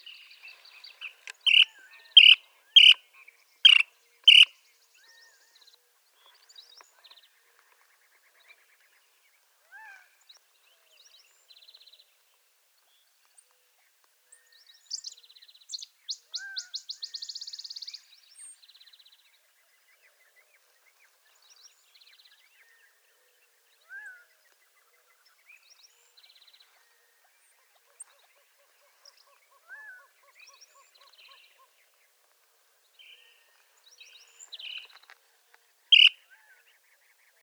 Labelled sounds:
Ash-throated Flycatcher (Myiarchus cinerascens)
- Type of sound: call